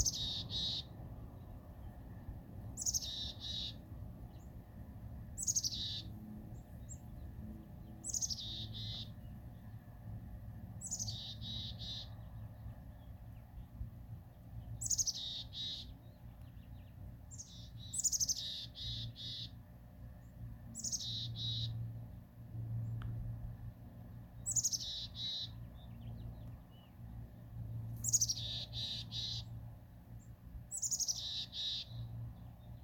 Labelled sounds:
Mountain Chickadee (Poecile gambeli)
- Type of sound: call